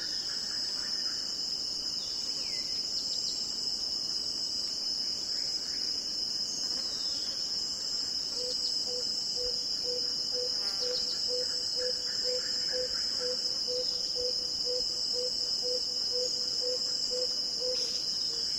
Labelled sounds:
Hairy-breasted Barbet (Tricholaema hirsuta)
- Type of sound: song